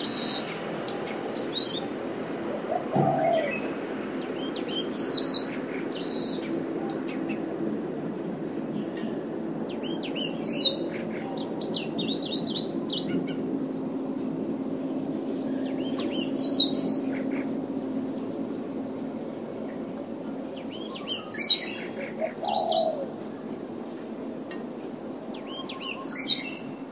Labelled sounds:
Siberian Rubythroat (Calliope calliope)
- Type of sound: song